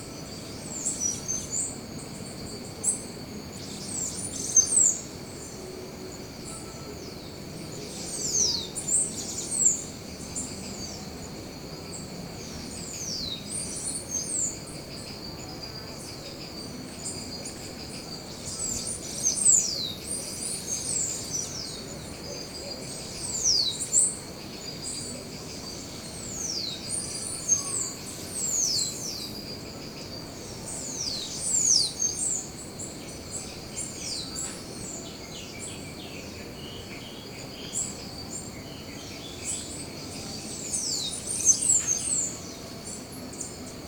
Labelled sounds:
Bananaquit (Coereba flaveola)
- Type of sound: song